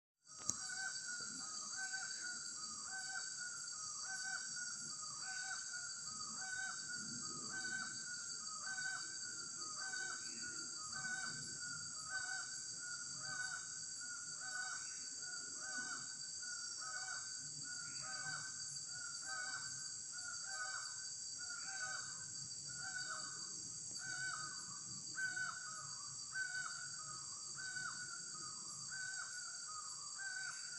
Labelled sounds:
Laughing Falcon (Herpetotheres cachinnans)
- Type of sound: song
- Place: Monumento Natural Cerro María Lionza, Sector Tres Bocas, Aracal, Yaracuy, Venezuela
- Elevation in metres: 300
- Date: 2015-12-12 19:00
- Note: Bosque ribereño, luna nueva